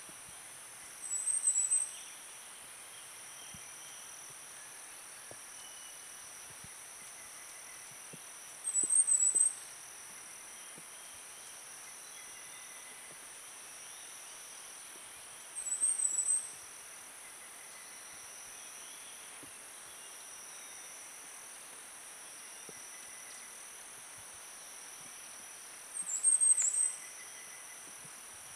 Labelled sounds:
Chestnut-crowned Warbler (Phylloscopus castaniceps)
- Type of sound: song
- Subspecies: butleri
- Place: Selangor; Fraser's Hill, Malaysia
- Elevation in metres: 1300
- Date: 2023-03-06 08:00
- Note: near the nest